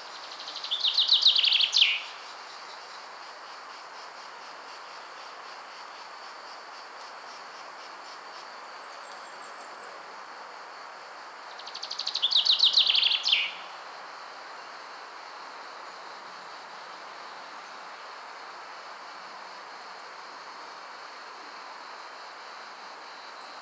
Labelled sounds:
Common Chaffinch (Fringilla coelebs)
- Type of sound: song